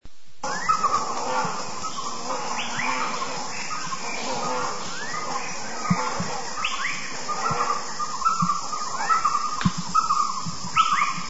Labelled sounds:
Great Hornbill (Buceros bicornis)
- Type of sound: call
- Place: Khao Yai National Park, Nakhon Ratchasima, Thailand